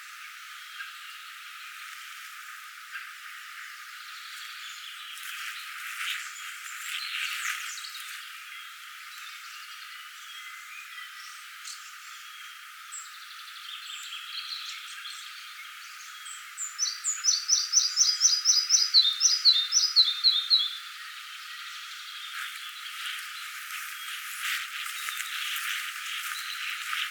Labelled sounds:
Red-breasted Flycatcher (Ficedula parva)
- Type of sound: song